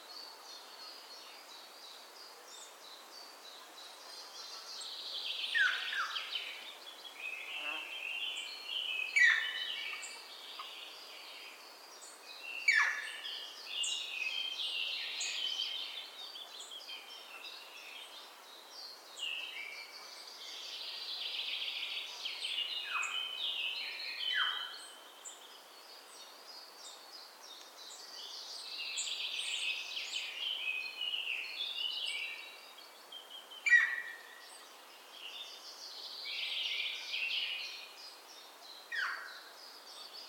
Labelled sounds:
European Green Woodpecker (Picus viridis)
- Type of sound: begging call